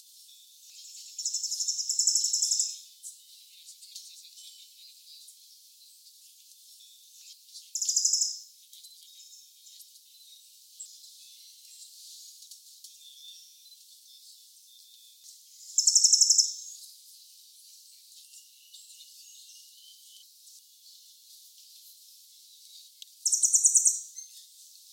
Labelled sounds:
Red Fody (Foudia madagascariensis)
- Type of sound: call
- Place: Antananarivo, Antananarivo Atsimondrano, Antananarivo, Madagascar
- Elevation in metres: 1200
- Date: 2015-11-11 08:00